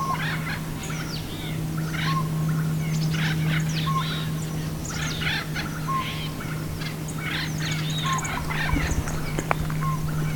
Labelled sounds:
Northern Pygmy Owl (Glaucidium californicum)
- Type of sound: call